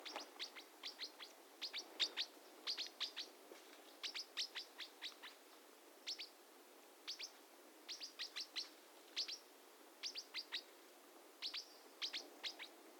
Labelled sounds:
Grey-hooded Parakeet (Psilopsiagon aymara)
- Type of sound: song
- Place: Padcaya (near Mecoya), José María Avilés, Departamento de Tarija, Bolivia
- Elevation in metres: 2300
- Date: 2021-07-07 07:55
- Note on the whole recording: just one bird singing, perched in the top of a scrub